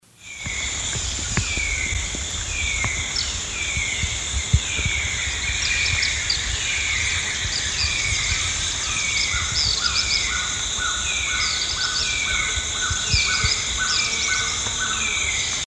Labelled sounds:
Grey-rumped Swift (Chaetura cinereiventris)
- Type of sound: flight call
- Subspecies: sclateri
- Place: Orellana: 'Maxus' road km 37 (27 km SSE Pompeya), Ecuador
- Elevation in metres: 250
- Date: 1994-10-31 17:35